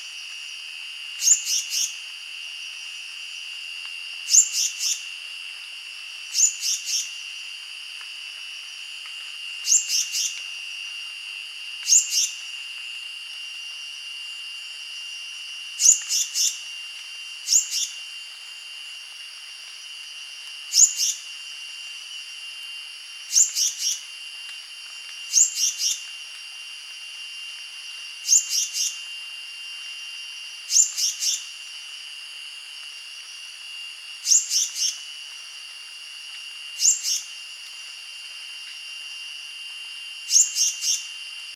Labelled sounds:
Black-naped Monarch (Hypothymis azurea)